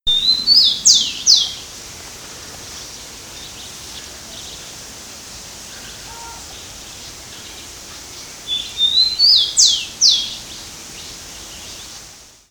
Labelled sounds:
Rufous-collared Sparrow (Zonotrichia capensis)
- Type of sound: song
- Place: Serra do Lopo, Extrema, Minas Gerais State, Brazil
- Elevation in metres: 1600
- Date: 2012-12-01 10:00